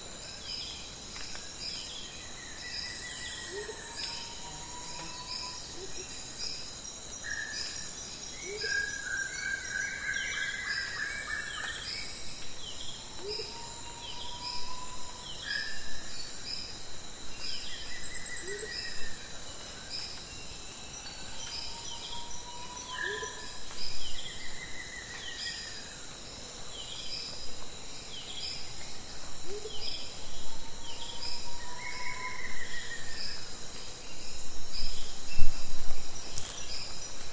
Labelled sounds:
Brown Tinamou (Crypturellus obsoletus)
- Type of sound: song
- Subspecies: griseiventris
- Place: Floresta Nacional do Tapajós, Bacia 165, Santarem, Para, Brazil
- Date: 2010-12-14